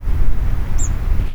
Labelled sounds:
Olive-backed Pipit (Anthus hodgsoni)
- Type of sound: flight call
- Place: Noordwijk, Noordwijk, Zuid-Holland, Netherlands
- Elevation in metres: 10
- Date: 2020-11-01 10:14